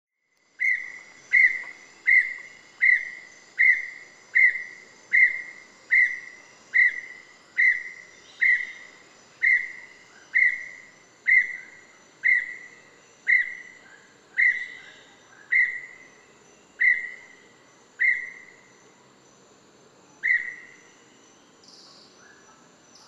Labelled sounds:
Blue-eared Barbet (Psilopogon duvaucelii)
- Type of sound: call
- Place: Rainforest Discovery Center, Sepilok, Sabah, Borneo, Malaysia
- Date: 2017-02-10 17:00